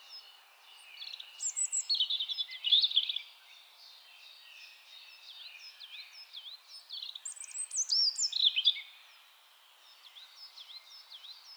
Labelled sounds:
European Robin (Erithacus rubecula)
- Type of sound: song